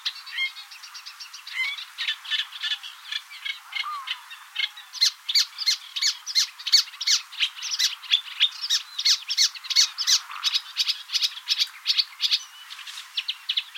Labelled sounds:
Eurasian Reed Warbler (Acrocephalus scirpaceus)
- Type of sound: song